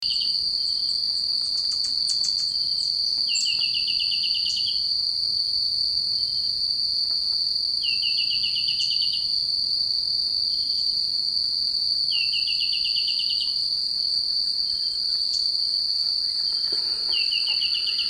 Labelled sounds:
Recurve-billed Bushbird (Clytoctantes alixii)
- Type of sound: call
- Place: Serrania de las Yariguies, Dept of Santander, Colombia
- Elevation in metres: 1400
- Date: 2010-11-04
- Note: wren sp in the bacgrond, filter, after playback